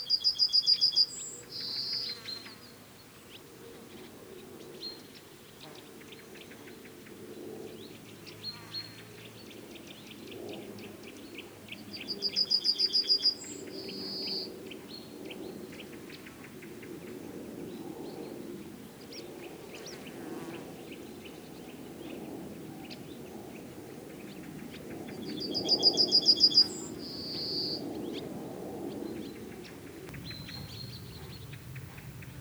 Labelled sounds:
Yellowhammer (Emberiza citrinella)
- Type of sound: song